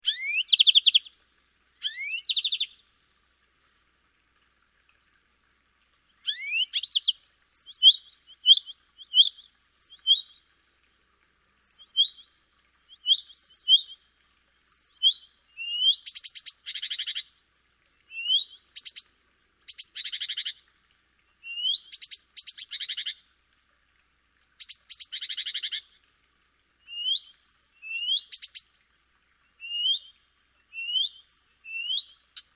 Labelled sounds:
Blyth's Reed Warbler (Acrocephalus dumetorum)
- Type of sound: song
- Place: Binneberg, Östen Västergötland, Sweden
- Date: 2006-07-04